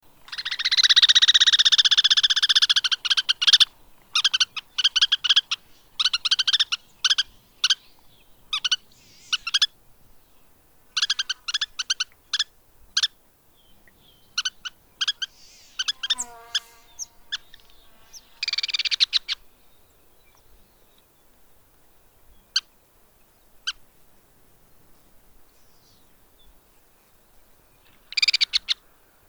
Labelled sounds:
Dark-winged Canastero (Asthenes arequipae)
- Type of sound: call, song
- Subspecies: undescribed
- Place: Quebrada Toro Muerto, Nazca-Cuzco Highway, 74.5km east of Nazca, Nazca, Peru
- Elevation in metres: 3600
- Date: 2011-03-30 11:00
- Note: in response to playback of XC74835, from a single bird perched on a small boulder